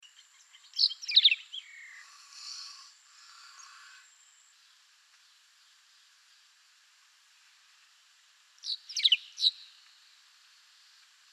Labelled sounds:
Brown-chested Martin (Progne tapera)
- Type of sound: call, song
- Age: adult
- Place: RN Chuchini, Beni Department, Bolivia
- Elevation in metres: 150
- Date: 2021-11-08 10:55
- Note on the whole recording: songs in flight; interval shortened at 0:07; interval shortened at 0:13, now perched, long interval to 0:56 for the next; interval shortened at 1:02; shortened at 1:28